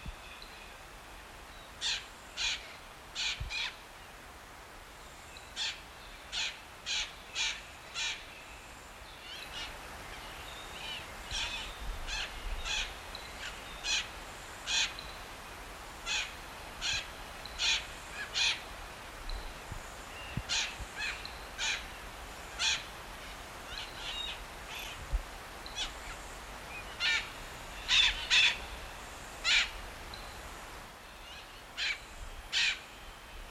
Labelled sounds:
Golden-plumed Parakeet (Leptosittaca branickii)
- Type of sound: call